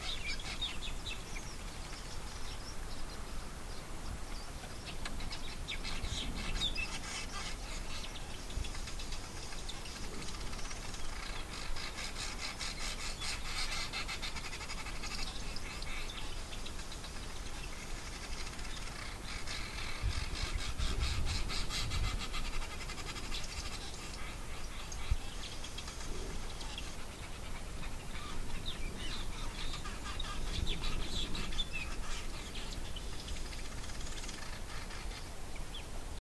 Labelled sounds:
Cape Weaver (Ploceus capensis)
- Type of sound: call
- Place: Graaff-Reinet, Western District, Eastern Cape, South Africa
- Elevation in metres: 900
- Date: 2017-04-20 16:30